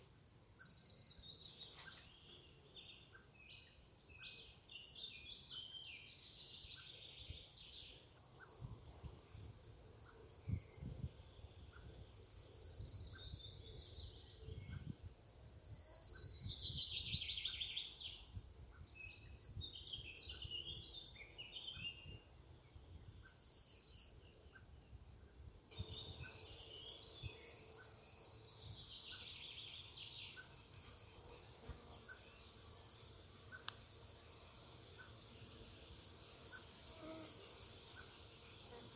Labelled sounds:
Common Blackbird (Turdus merula)
- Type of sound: call